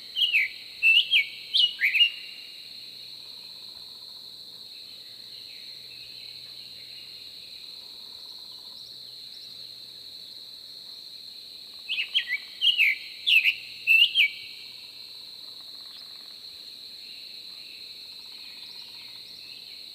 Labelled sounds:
Summer Tanager (Piranga rubra)
- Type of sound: song